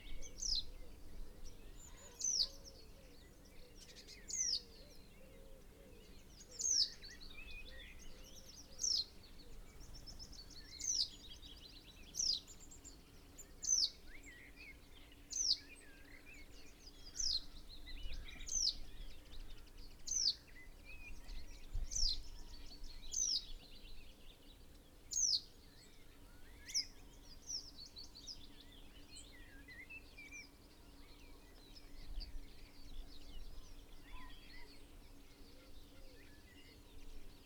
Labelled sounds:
Western Yellow Wagtail (Motacilla flava)